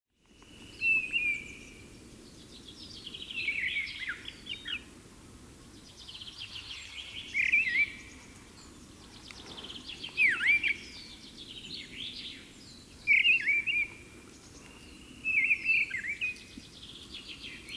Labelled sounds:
Mistle Thrush (Turdus viscivorus)
- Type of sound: song
- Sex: male
- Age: adult
- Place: Stange, Hedmark, Norway
- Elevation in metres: 150
- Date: 2020-03-29 11:21